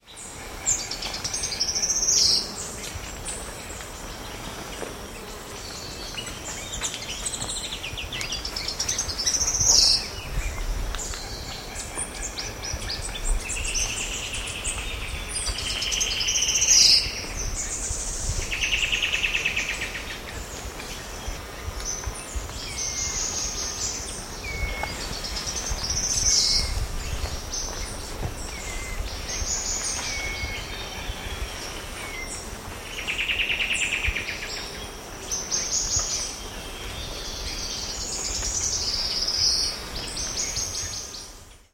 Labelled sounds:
Roraiman Warbler (Myiothlypis roraimae)
- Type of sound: song
- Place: La Escalera, Bolívar, Venezuela
- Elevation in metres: 1400
- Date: 2015-02-11 08:00
- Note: Roraiman Warbler !! Singing with Slaty-capped Shrike-Vireo and Roraiman Antwren